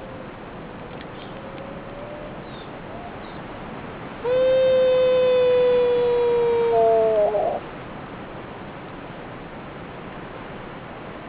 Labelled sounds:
Magenta Petrel (Pterodroma magentae)
- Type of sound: call